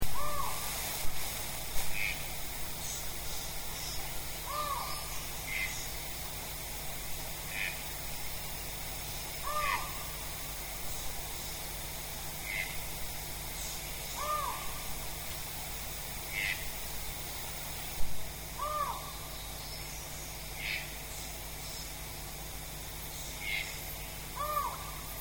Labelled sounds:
Collared Forest Falcon (Micrastur semitorquatus)
- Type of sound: dawn song
- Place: Parque do Zizo, Sao Paulo State, Brazil
- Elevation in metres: 630
- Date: 2005-11-29 8:20